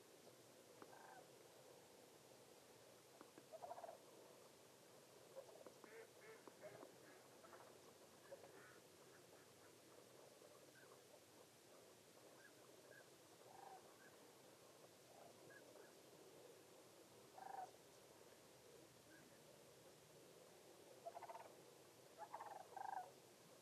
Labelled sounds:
Sandhill Crane (Antigone canadensis)
- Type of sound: call